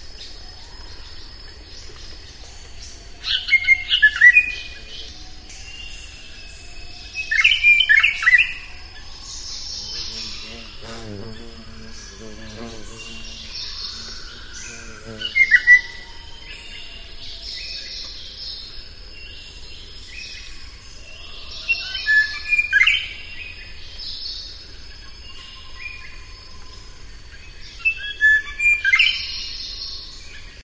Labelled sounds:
Spotted Fantail (Rhipidura perlata)
- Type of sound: song